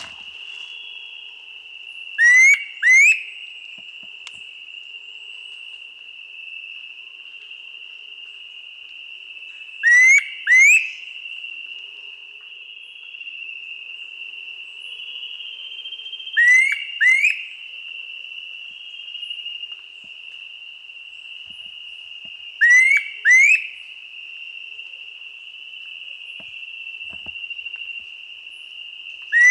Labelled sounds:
Santa Marta Antpitta (Grallaria bangsi)
- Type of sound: song